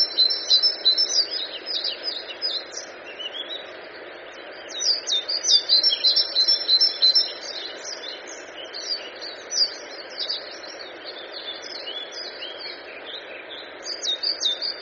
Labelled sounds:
European Pied Flycatcher (Ficedula hypoleuca)
- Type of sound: song